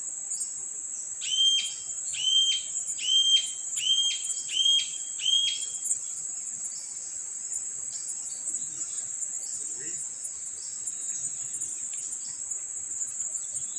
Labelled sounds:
Rufous-tailed Jacamar (Galbula ruficauda)
- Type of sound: song
- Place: Lower Valle de Anchicaya, off Valle del Cauca, Colombia
- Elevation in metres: 600
- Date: 2020-12-11 14:00